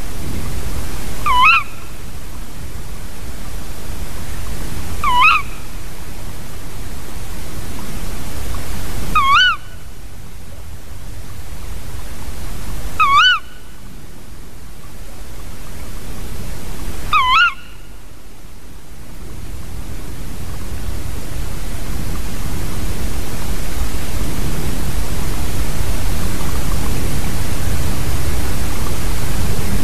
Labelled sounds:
Tawny Owl (Strix aluco)